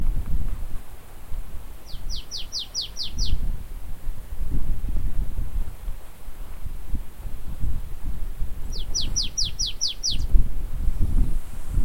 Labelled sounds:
Marsh Tit (Poecile palustris)
- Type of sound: song
- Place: kavel VI, Meijendel, Wassenaar, Zuid-Holland, Netherlands
- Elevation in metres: 0
- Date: 2016-02-13 16:00
- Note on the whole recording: Bird singing at close range in thorny bushes